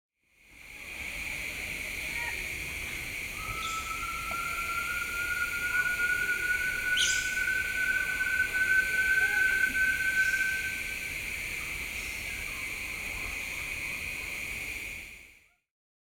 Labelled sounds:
Dwarf Koel (Microdynamis parva)
- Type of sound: song
- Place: near Malagufuk, Klasow Valley, Sorong, Papua Barat, Indonesia
- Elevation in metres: 100
- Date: 2019-08-27 10:00